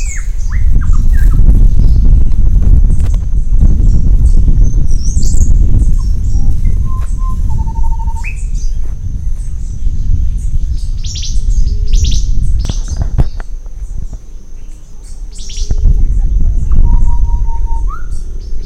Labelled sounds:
Rufous-and-white Wren (Thryophilus rufalbus)